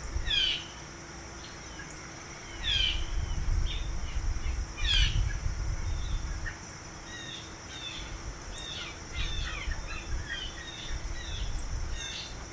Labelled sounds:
Blue Jay (Cyanocitta cristata)
- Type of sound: alarm call